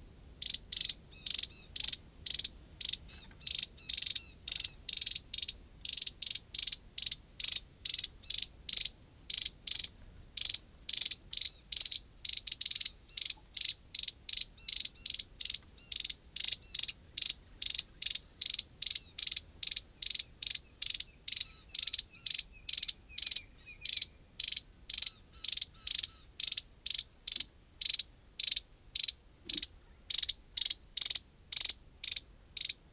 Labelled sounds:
Long-billed Crombec (Sylvietta rufescens)
- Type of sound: call